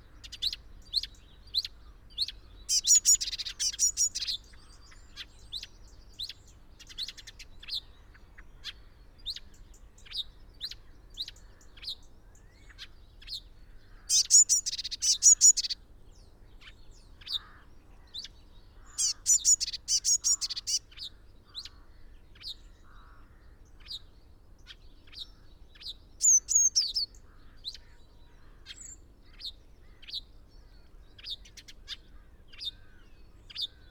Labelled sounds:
Eurasian Blue Tit (Cyanistes caeruleus)